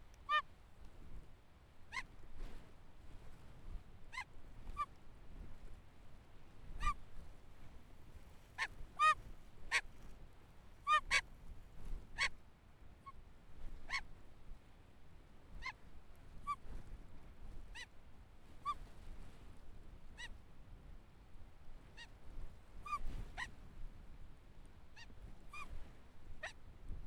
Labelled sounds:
Brown Skua (Stercorarius antarcticus)